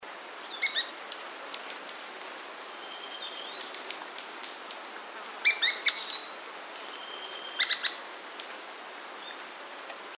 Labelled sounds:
Sulphur-bellied Tyrannulet (Mecocerculus minor)
- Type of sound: call
- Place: Monterredondo, Cundinamarca, Colombia
- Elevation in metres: 2500
- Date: 2010-02-21 09:27
- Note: After playback. Some noise edited out